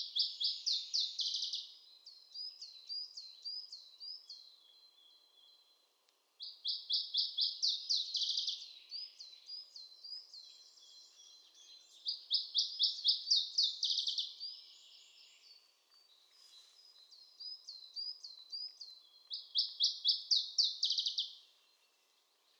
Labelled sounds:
Iberian Chiffchaff (Phylloscopus ibericus)
- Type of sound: song